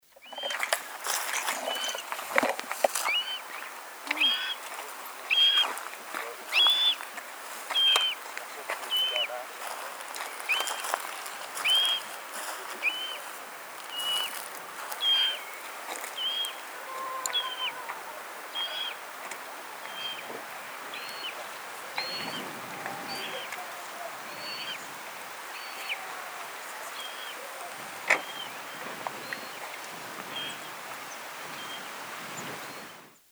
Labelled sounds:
Variable Hawk (Geranoaetus polyosoma)
- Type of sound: begging call
- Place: Upper Sorata valley, La Paz, Bolivia
- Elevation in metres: 3500
- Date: 2016-09-18 13:00
- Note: Probably begging calls from one of four dark morph birds flying over valley. Vocalizing bird appeared to be a juvenile, and it dove down into valley toward end of cut. Arid agriculture and shrub hedge habitat